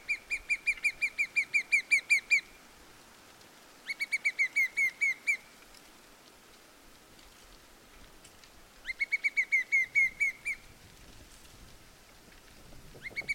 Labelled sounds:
Pallid Cuckoo (Cacomantis pallidus)
- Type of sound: call